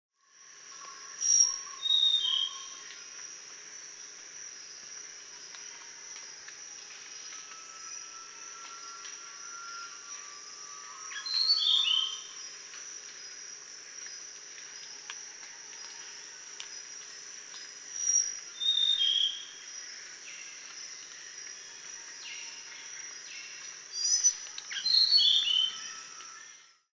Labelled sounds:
Grey-chested Jungle Flycatcher (Cyornis umbratilis)
- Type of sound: song
- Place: Deremakot forest reserve, Sabah, Borneo, Malaysia
- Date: 2017-02-08 08:30